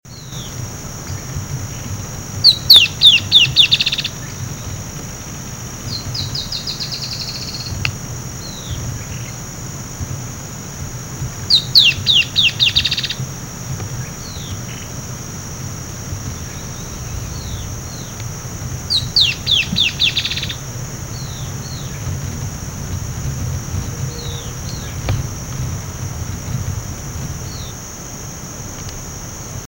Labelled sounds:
Dusky-tailed Antbird (Drymophila malura)
- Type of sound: song
- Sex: female
- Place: Itapecerica da Serra, SP, Brazil
- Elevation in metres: 900
- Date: 1994-02-20 09:00